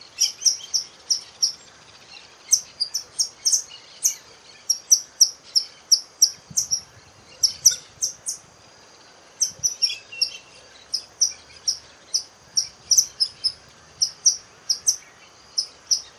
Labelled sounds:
White-throated Kingbird (Tyrannus albogularis)
- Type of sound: song